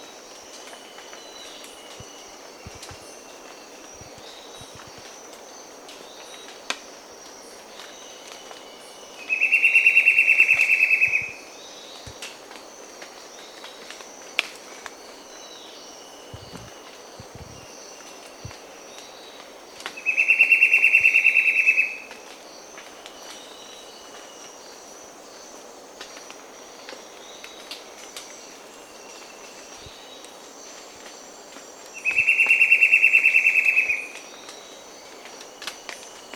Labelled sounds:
Tapajos Fire-eye (Pyriglena similis)
- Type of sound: song